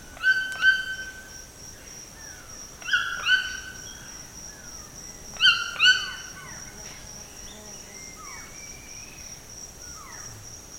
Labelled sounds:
White-throated Toucan (Ramphastos tucanus)
- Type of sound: song